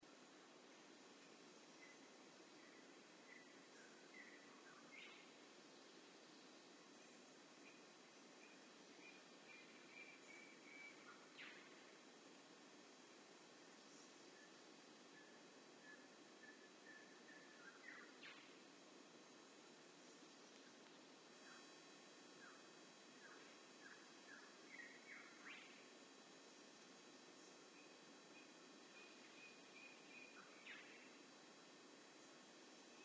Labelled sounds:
Black-chinned Whistler (Pachycephala mentalis)
- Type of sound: song
- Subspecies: mentalis
- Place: Bacan, northern slope of Mt Sibela c.1250m, North Maluku, Indonesia
- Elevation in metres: 1240
- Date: 2014-09-15 06:18